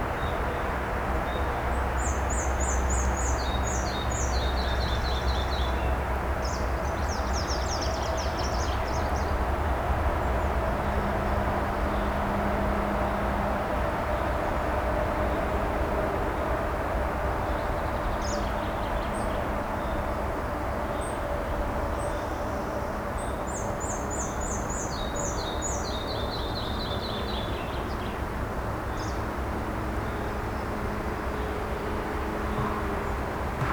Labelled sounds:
Red-breasted Flycatcher (Ficedula parva)
- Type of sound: song